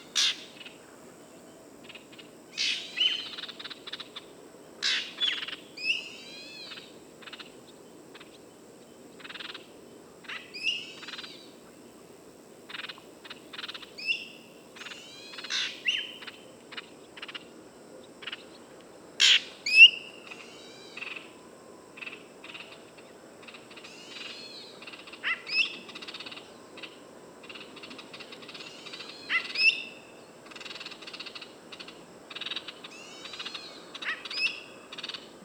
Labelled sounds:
Black Drongo (Dicrurus macrocercus)
- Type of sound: song
- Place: Jinshan District, Taiwan
- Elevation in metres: 10
- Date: 2021-04-12 18:00